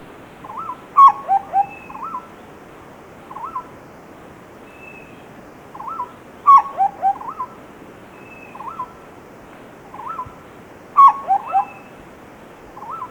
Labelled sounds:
Large Scimitar Babbler (Erythrogenys hypoleucos)
- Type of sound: song
- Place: Bach Ma National Park, Vietnam
- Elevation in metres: 1000
- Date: 2000-04-28